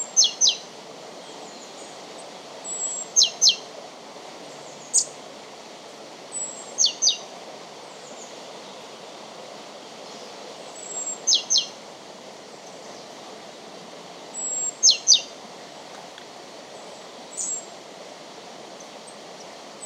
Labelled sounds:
Great Tit (Parus major)
- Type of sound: song